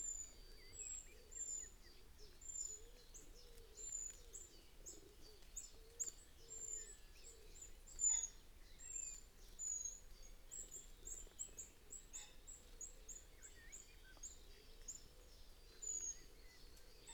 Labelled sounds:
Eurasian Treecreeper (Certhia familiaris)
- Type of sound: call
- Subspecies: britannica
- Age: juvenile
- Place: Ryedale District (near West Lutton), North Yorkshire, England, United Kingdom
- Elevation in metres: 100
- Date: 2021-07-04 07:17